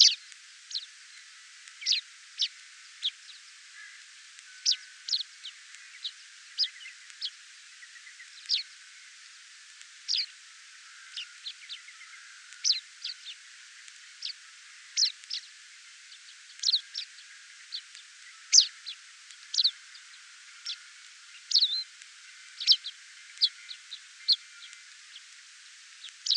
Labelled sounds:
Tawny Pipit (Anthus campestris)